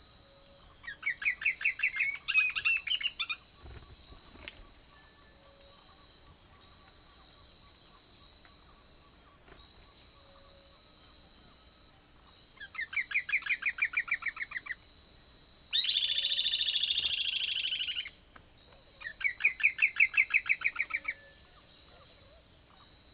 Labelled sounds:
Dusky Antbird (Cercomacroides tyrannina)